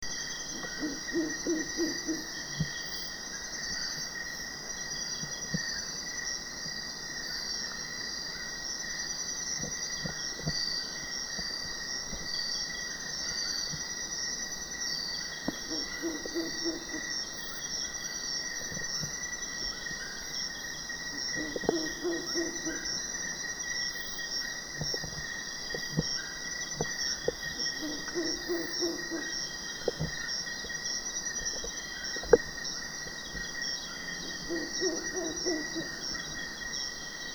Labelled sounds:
Mottled Owl (Strix virgata)
- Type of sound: song
- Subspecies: superciliaris
- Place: RPPN Estação Veracel, Porto Seguro, Bahia, Brazil
- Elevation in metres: 90
- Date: 2016-09-01 19:30